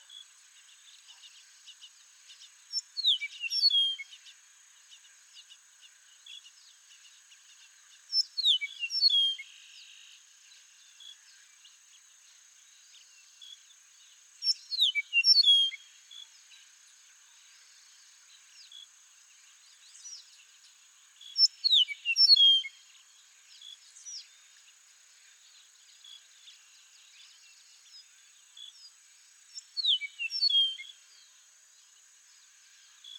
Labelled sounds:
Eastern Meadowlark (Sturnella magna)
- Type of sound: song